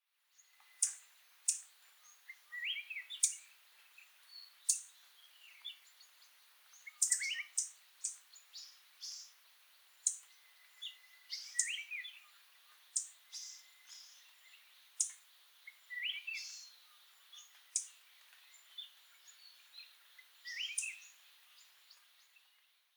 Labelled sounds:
Asian Stubtail (Urosphena squameiceps)
- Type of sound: call
- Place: Pha Ngern, Vang Vieng, Vientiane Province, Laos
- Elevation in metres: 500
- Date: 2021-01-07 07:30
- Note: one of two birds in low bushes on edge of track and dry stream bed